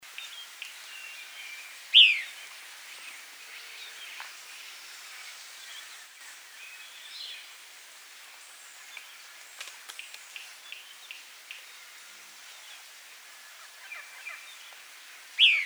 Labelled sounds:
White-crested Elaenia (Elaenia albiceps)
- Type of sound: call
- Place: 'Siberia' NE of Empalme, Santa Cruz dept., Bolivia
- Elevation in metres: 2600
- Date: 2013-09-13 07:30
- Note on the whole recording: Response to playback from a bird perched about 12m in open, mossy cloudforest. Seen in scope